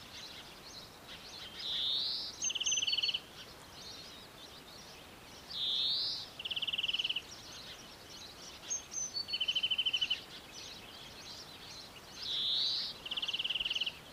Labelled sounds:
European Greenfinch (Chloris chloris)
- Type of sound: song